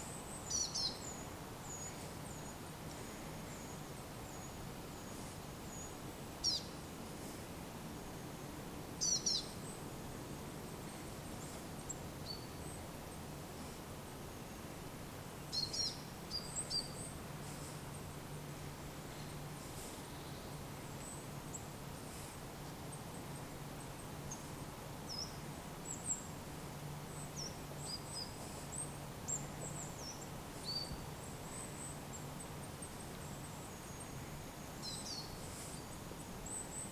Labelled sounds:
Coal Tit (Periparus ater)
- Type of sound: call